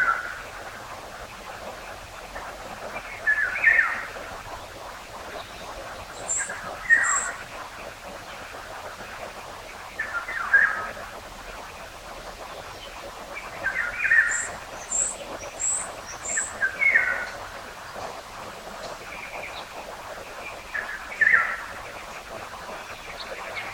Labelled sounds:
Eurasian Golden Oriole (Oriolus oriolus)
- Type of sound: song